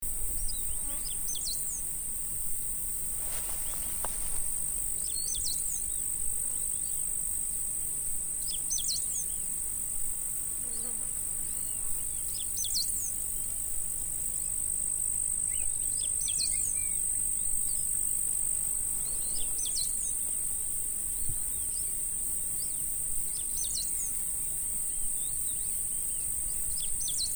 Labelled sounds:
Ibera Seedeater (Sporophila digiacomoi)
- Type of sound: song
- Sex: male
- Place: Estancia La Clarita, Ruta 40 entre 41 y 42, Galarza, Corrientes, Argentina
- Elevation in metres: 80
- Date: 2011-11-29 12:00
- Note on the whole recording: Ind. 19 y 20g Parte a (sigue en parte b) Sporophila digiacomoi sp. nov. (Lopez-Lanus 2015). BLL 336-013. Corte original total (especimen acustico para estudio)